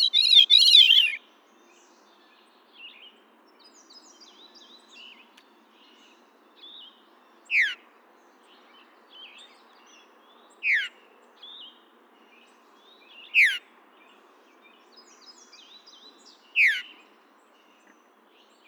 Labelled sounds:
Veery (Catharus fuscescens)